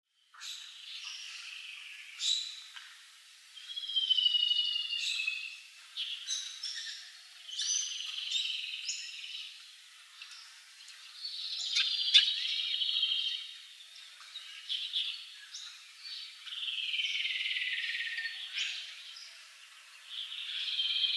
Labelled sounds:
Rufous-tailed Robin (Larvivora sibilans)
- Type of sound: call, song
- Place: Tianlin Community, Shanghai, China
- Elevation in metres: 10
- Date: 2020-05-10 07:30
- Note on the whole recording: Zoom H1n 02:09 call started